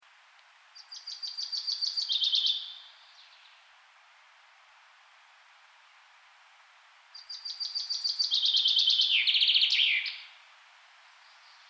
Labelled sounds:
Common Chaffinch (Fringilla coelebs)
- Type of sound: song
- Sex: male
- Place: Iłowo-Osada (near Gmina Iłowo-Osada), Działdowo County, Warmińsko-mazurskie, Poland
- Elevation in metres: 170
- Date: 2013-05-26 08:30